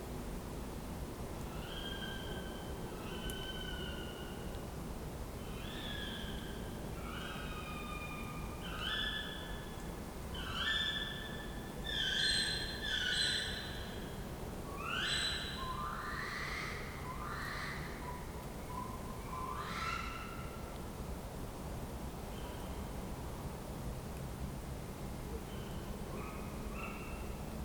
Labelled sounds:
Tawny Owl (Strix aluco)
- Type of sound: call
- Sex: female
- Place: Svätý Jur, Pezinok District, Bratislava Region, Slovakia
- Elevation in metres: 550
- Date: 2014-09-29 21:30
- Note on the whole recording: calling tawny owl females (acoustical monitoring), aggresive